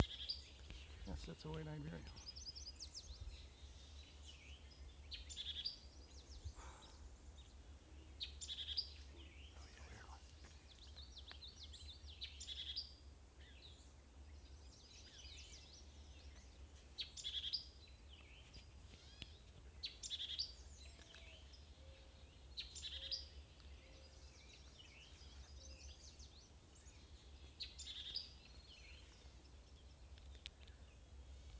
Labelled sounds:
White-eyed Vireo (Vireo griseus)
- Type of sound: song
- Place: Trustom NWR, South Kingstown, Washington County, Rhode Island, United States
- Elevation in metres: 0
- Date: 2014-05-23 10:04
- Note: Unusual variation of song that is chickadee-like and may incorporate chickadee song. Very fast and chatter-like